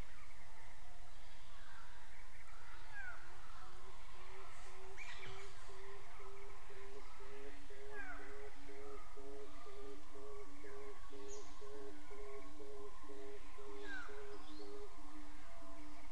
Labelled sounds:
Red-backed Buttonquail (Turnix maculosus)
- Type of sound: call